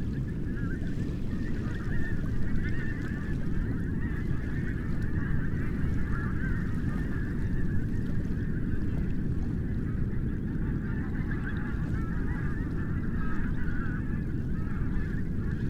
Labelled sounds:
Pink-footed Goose (Anser brachyrhynchus)